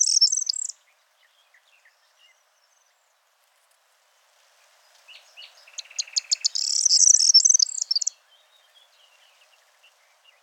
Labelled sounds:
Corn Bunting (Emberiza calandra)
- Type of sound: song